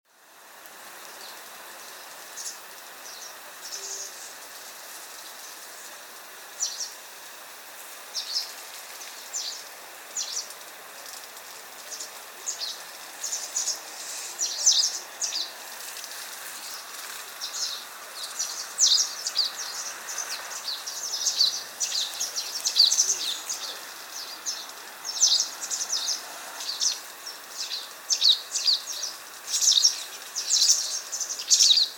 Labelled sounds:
White Wagtail (Motacilla alba)
- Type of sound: Flock perched on a tree., call
- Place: Estuário do Âncora, Caminha, Viana do Castelo, Portugal
- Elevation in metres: 0
- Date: 2022-01-14 17:45